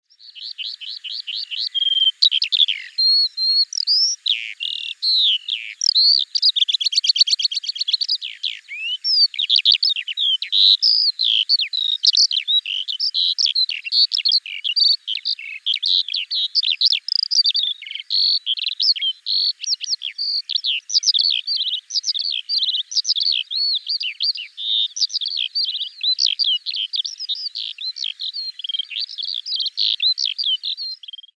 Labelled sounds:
Eurasian Skylark (Alauda arvensis)
- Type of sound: song
- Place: Chevigny-Saint-Sauveur, Côte-d'Or, Burgandy, France
- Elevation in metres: 220
- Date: 2013-07-10 06:30